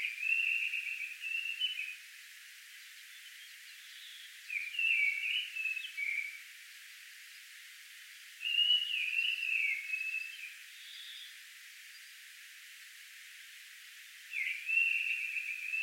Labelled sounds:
Mistle Thrush (Turdus viscivorus)
- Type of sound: song